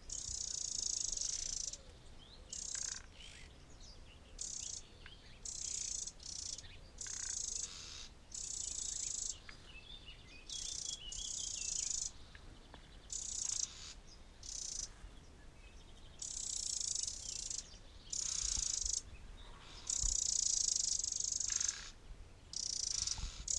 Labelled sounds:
Spectacled Warbler (Curruca conspicillata)
- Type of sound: call
- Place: Ribagorza/Ribagorça (near Benabarre), Huesca, Aragón, Spain
- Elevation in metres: 650
- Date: 2016-07-16 09:30
- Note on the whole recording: Hills covered by shrubbery Group inside shrubbery (about 8 birds), nervous, moving. Near my position (about 1 m) Sunny warm day